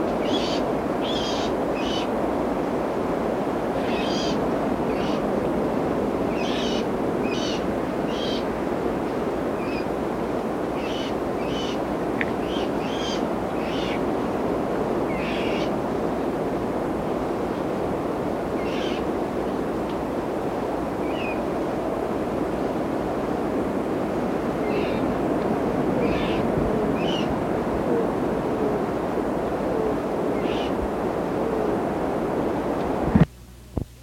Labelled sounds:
Henderson Reed Warbler (Acrocephalus taiti)
- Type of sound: song